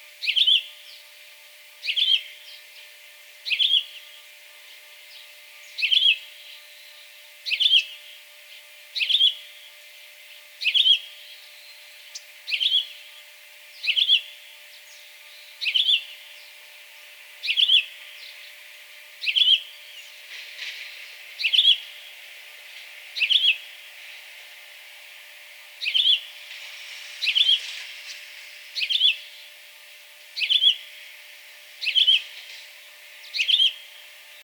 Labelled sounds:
Cassin's Finch (Haemorhous cassinii)
- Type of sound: call